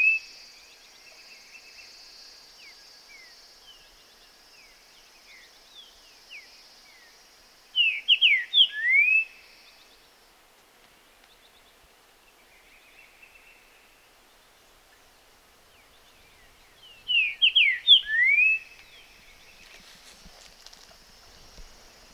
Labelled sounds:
Green-winged Saltator (Saltator similis)
- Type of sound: song